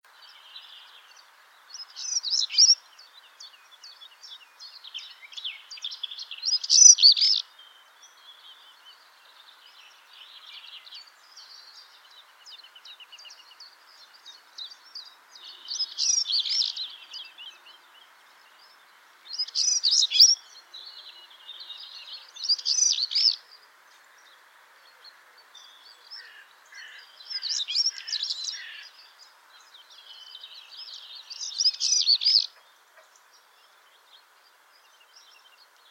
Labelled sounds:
European Stonechat (Saxicola rubicola)
- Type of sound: song
- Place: Tessenderlo, Limburg, Vlaanderen, Belgium
- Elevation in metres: 20
- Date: 2021-03-25 10:10